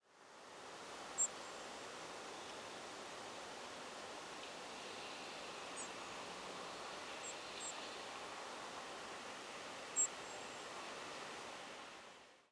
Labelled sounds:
European Robin (Erithacus rubecula)
- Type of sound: nocturnal flight call
- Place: Tarnos, Landes, Nouvelle-Aquitaine, France
- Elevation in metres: 40
- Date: 2020-09-11 23:53